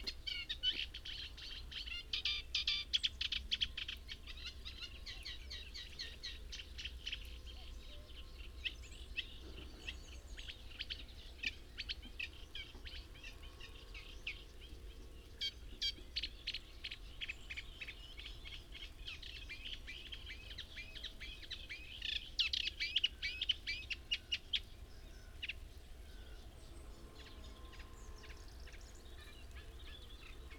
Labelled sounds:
Eurasian Reed Warbler (Acrocephalus scirpaceus)
- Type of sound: song
- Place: Mendip District, Somerset, England, United Kingdom
- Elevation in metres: 0
- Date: 2017-05-13 07:50